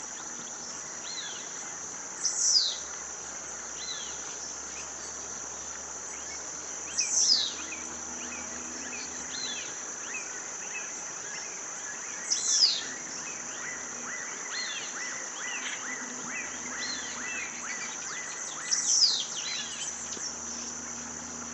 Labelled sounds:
Blue-black Grassquit (Volatinia jacarina)
- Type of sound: song
- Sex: male
- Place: Sucumbios, Ecuador
- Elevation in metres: 300
- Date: 2014-03-06 11:00
- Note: A male sitting about 7-8 meters up in a tree next to fish-ponds a grassy areas